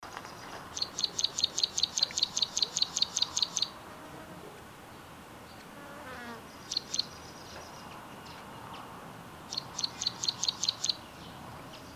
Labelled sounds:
Black-chested Prinia (Prinia flavicans)
- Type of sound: song
- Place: Khomas Region, Namibia
- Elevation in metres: 1800
- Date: 2017-02-12 08:00